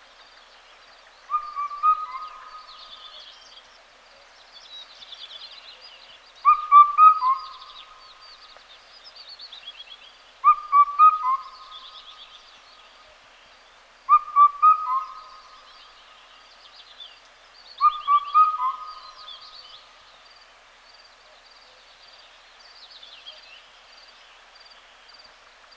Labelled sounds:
Indian Cuckoo (Cuculus micropterus)
- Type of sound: song